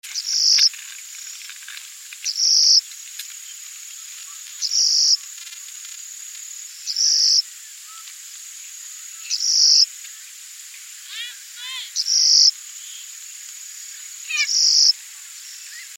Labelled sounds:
Madagascar Lark (Eremopterix hova)
- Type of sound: call
- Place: Tulear area, just to the south of the Mangrove Hotel, Madagascar
- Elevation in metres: 20
- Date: 2011-11-07 6:54